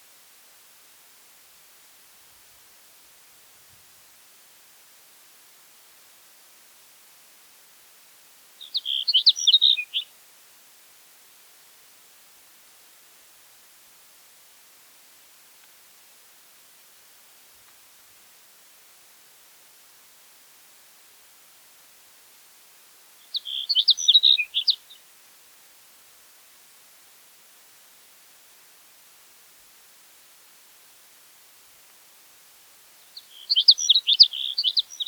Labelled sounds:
Bell's Sparrow (Artemisiospiza belli)
- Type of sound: song